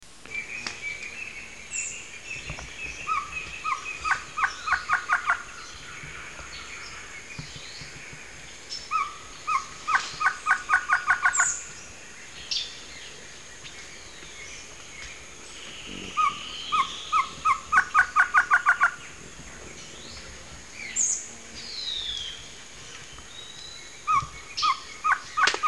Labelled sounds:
Blackish-grey Antshrike (Thamnophilus nigrocinereus)
- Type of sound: call, song
- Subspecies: cinereoniger
- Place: Anavilhanas Archipelago, Amazonas, Brazil
- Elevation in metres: 10
- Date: 1996-11-18 08:30